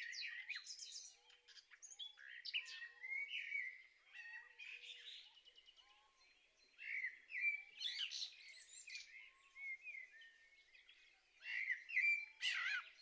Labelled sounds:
Common Blackbird (Turdus merula)